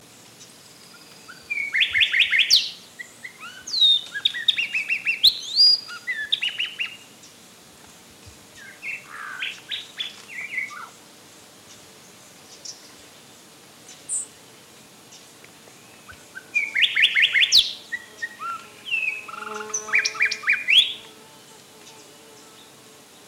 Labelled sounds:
Blue Mockingbird (Melanotis caerulescens)
- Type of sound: song
- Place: Volcán del Fuego, Jalisco, Mexico
- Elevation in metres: 1200
- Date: 2002-03-26 07:00
- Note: ID certainty 90%. (Archiv. tape 142 side A track 16 seq. A)